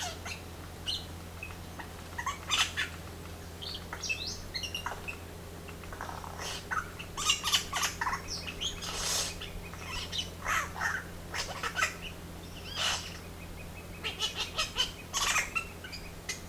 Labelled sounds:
Yellow-rumped Cacique (Cacicus cela)
- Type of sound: song